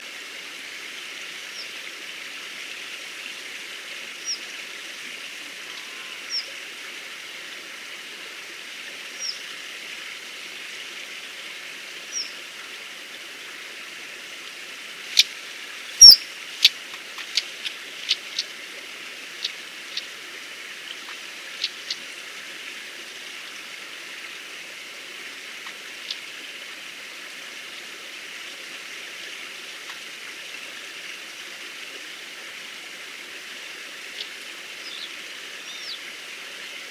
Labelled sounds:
African Stonechat (Saxicola torquatus)
- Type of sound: song
- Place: Igumbilo Ranch, Makete, Njombe, Mbeya Region, Tanzania
- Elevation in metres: 2600
- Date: 2018-12-26 19:00
- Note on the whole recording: Zoom H6 and EM-172 placed overnight by little stream at 2600 asl